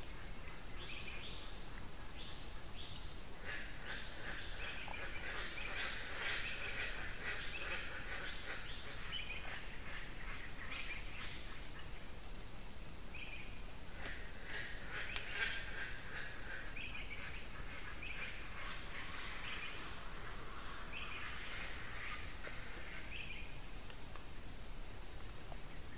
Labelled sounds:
White-thighed Hornbill (Bycanistes albotibialis)
- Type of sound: call